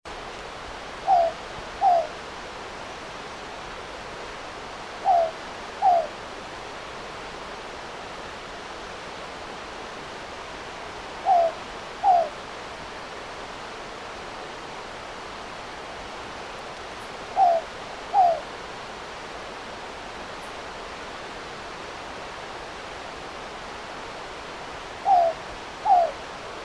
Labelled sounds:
Papuan Boobook (Ninox theomacha)
- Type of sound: song
- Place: Kiunga Boys Town Road, Papua New Guinea
- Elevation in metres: 2100
- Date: 2009-07-25 04:00